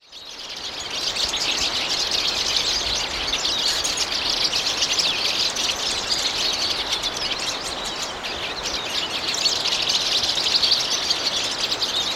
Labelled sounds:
Black-chinned Siskin (Spinus barbatus)
- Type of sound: song
- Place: Reserva Altos de Lircay, Maule, Chile
- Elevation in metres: 1400
- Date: 2023-10-12 12:49